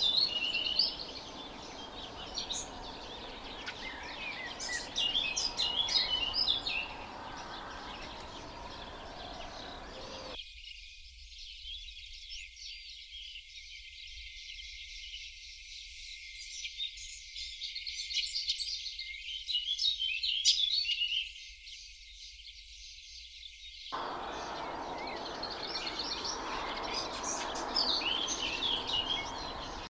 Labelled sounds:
Eurasian Blackcap (Sylvia atricapilla)
- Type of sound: song